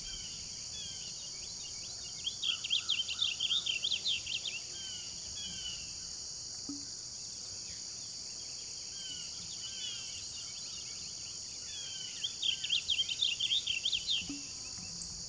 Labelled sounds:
Blue Grosbeak (Passerina caerulea)
- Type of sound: song
- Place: Kisatchie National Forest (near Saline), Natchitoches Parish, Louisiana, United States
- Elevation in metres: 70
- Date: 2014-07-11 07:03